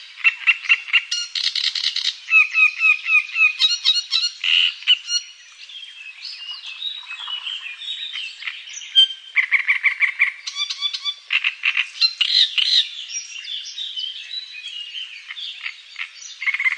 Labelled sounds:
Great Reed Warbler (Acrocephalus arundinaceus)
- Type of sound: song